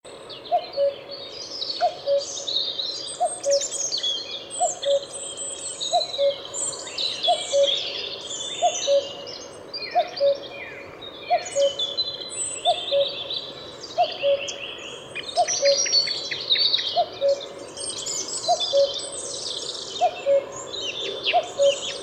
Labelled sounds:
Common Cuckoo (Cuculus canorus)
- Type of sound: song
- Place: Geel, Antwerpen, Vlaanderen, Belgium
- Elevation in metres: 20
- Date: 2020-05-03 21:25